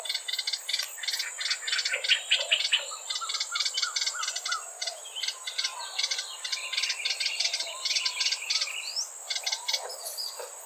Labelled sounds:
Baikal Bush Warbler (Locustella davidi)
- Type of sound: call
- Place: Ko Kret (near Tambon Ko Kret), Amphoe Pak Kret, Chang Wat Nonthaburi, Thailand
- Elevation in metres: 0
- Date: 2024-01-18 16:42